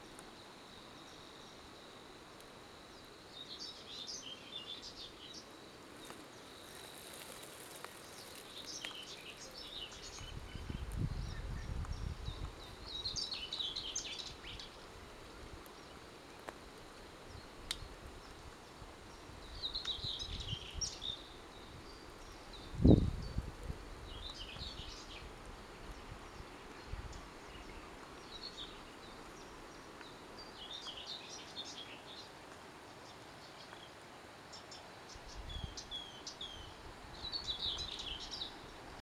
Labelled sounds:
Common Whitethroat (Curruca communis)
- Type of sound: song